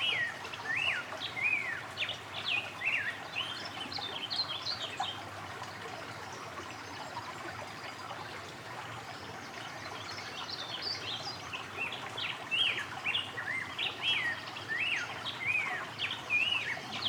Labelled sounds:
Black-headed Grosbeak (Pheucticus melanocephalus)
- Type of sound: song